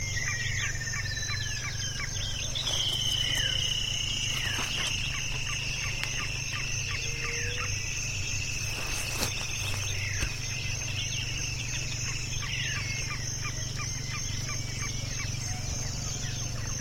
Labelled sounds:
Russet-crowned Crake (Rufirallus viridis)
- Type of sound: song
- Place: Bacia 199 Santarem PA, Brazil
- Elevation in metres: 199
- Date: 2010-12-08 06:25
- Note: Pasture